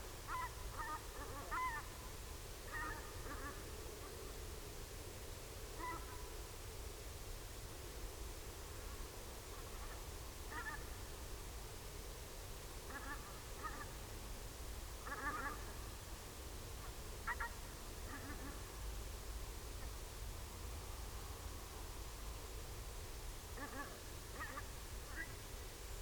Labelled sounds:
Pink-footed Goose (Anser brachyrhynchus)
- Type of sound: nocturnal flight call